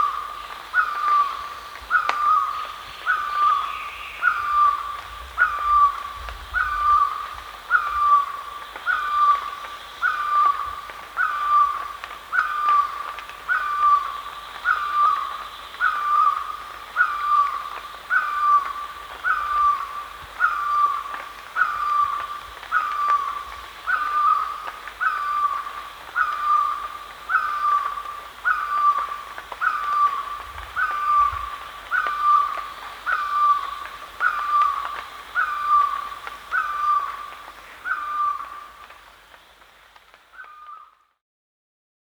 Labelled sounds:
Great Barbet (Psilopogon virens)
- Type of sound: song